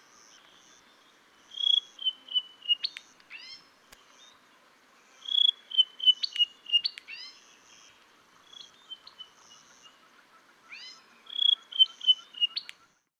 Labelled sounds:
Grey-headed Batis (Batis orientalis)